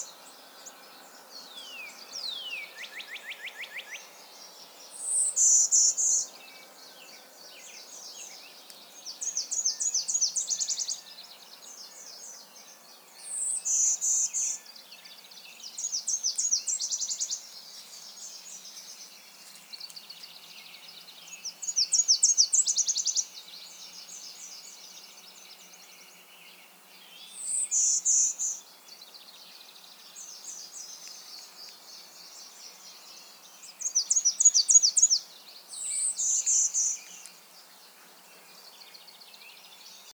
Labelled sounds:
Golden-winged Warbler (Vermivora chrysoptera)
- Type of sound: song